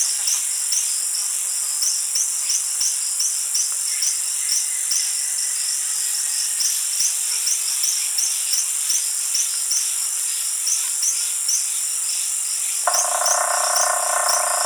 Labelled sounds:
Rufous-headed Woodpecker (Celeus spectabilis)
- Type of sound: drumming